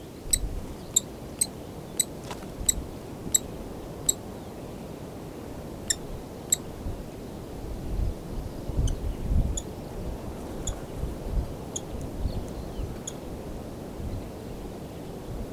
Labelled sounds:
Common Kestrel (Falco tinnunculus)